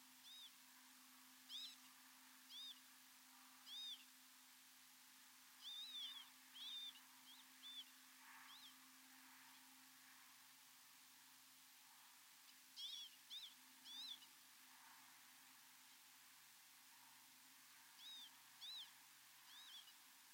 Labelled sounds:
Northern Lapwing (Vanellus vanellus)
- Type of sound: alarm call